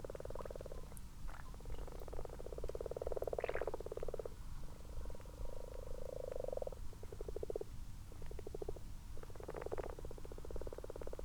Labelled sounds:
Common Frog (Rana temporaria)
- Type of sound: advertisement call